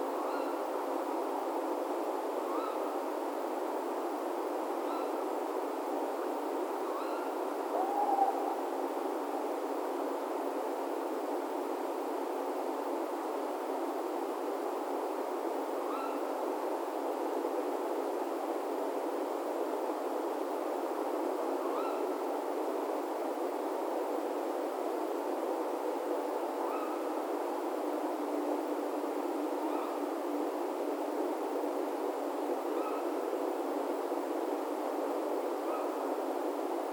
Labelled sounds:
Tawny Owl (Strix aluco)
- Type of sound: call